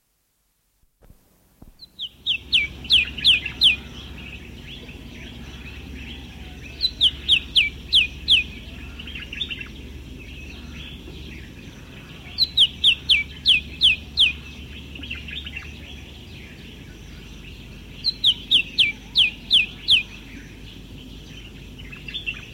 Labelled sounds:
Splendid Sunbird (Cinnyris coccinigastrus)
- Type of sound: song
- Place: Achimota School, Accra, Ghana
- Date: 1975-07-03